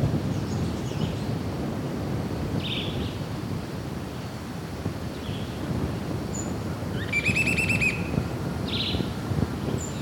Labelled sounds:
Sibilant Sirystes (Sirystes sibilator)
- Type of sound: song